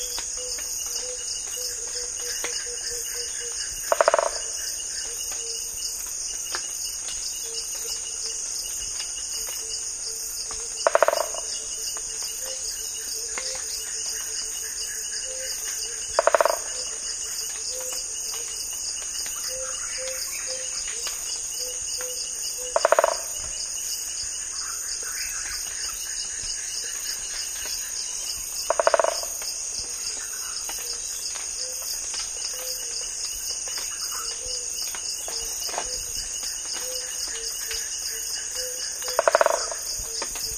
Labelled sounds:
Fire-bellied Woodpecker (Chloropicus pyrrhogaster)
- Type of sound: drumming